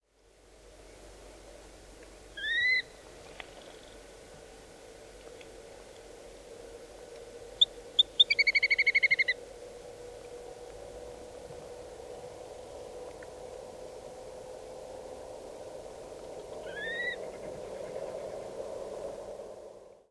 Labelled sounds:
Little Grebe (Tachybaptus ruficollis)
- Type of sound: flight call
- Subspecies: poggei
- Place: Muraviovka Park, Russian Federation
- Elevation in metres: 120
- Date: 2016-05-21 22:44